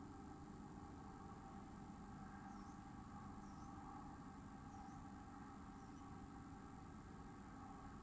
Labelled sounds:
Yellow-browed Warbler (Phylloscopus inornatus)
- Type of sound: flight call, nocturnal flight call
- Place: Lelystad, Flevoland, Netherlands
- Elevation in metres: 0
- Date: 2018-10-09 20:07